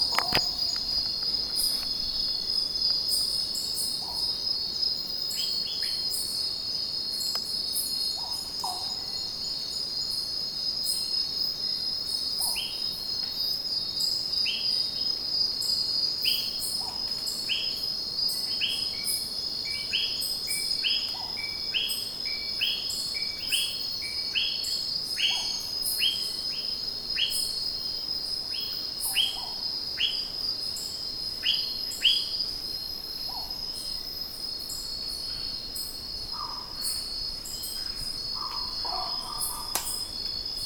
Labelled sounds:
Philippine Frogmouth (Batrachostomus septimus)
- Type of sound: call
- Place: Sibaliw Research Station Panay, Philippines
- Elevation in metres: 700
- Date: 2018-04-19 19:30
- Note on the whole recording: Adult Philippine Frogmouth with Luzon Hawk Owl